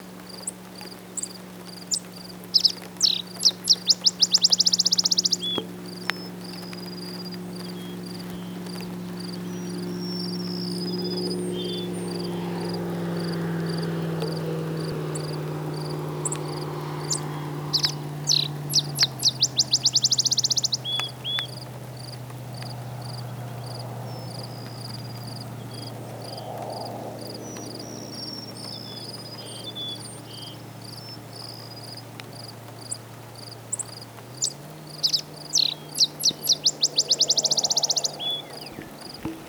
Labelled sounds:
Botteri's Sparrow (Peucaea botterii)
- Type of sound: song
- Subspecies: arizonae
- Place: Las Cienegas NCA, Santa Cruz County, Arizona, United States
- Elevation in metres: 1400
- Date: 2017-07-30 07:30